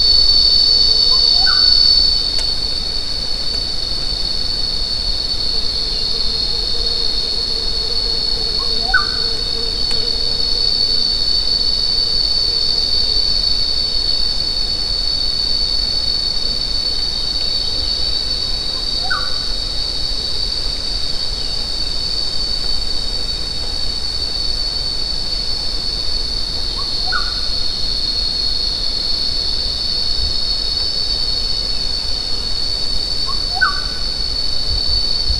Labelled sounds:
Black-headed Oriole (Oriolus larvatus)
- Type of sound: song
- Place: Chembe Bird Sanctuary, near Kalulushi, Copperbelt, Zambia
- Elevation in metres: 1200
- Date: 2013-11-01 13:00